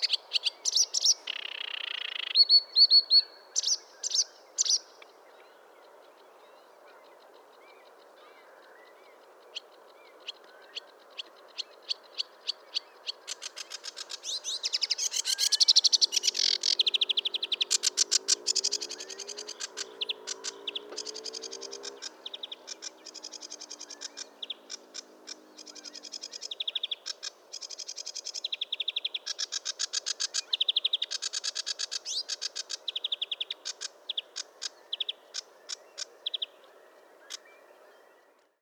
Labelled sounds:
Sedge Warbler (Acrocephalus schoenobaenus)
- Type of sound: song